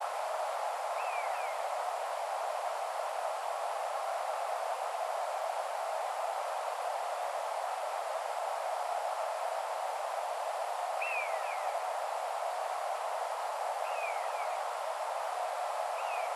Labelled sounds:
Common Buzzard (Buteo buteo)
- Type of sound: alarm call, flight call
- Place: Siebentischwald, Augsburg, Bavarian Swabia, Bavaria, Germany
- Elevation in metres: 500
- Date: 2015-02-19 12:00
- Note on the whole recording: "alarm call - female(?) - flight call" -- in mixed forest - sound was trapped